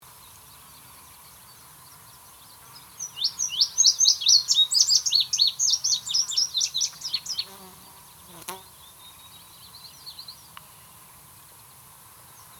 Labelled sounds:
Indigo Bunting (Passerina cyanea)
- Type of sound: song
- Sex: male
- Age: adult
- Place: Tama (near Burlington), Des Moines, Iowa, United States
- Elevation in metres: 220
- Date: 2020-07-21 16:30
- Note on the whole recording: About 10m away in shrubby hedgerow